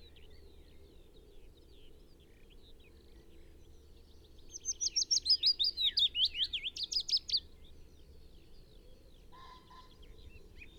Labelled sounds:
Willow Warbler (Phylloscopus trochilus)
- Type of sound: song